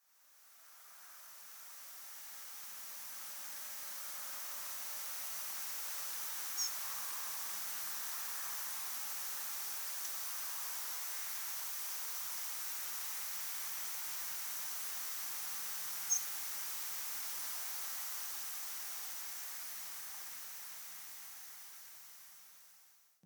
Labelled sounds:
Spotted Flycatcher (Muscicapa striata)
- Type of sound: nocturnal flight call
- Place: Ida Gerhard, Netherlands
- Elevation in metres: 10
- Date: 2022-08-16 04:06